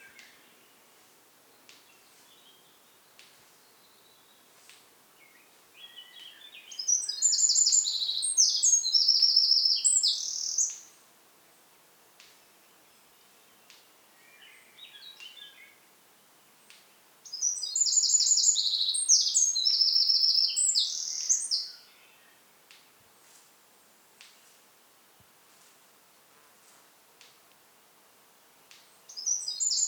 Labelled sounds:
Eurasian Wren (Troglodytes troglodytes)
- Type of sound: song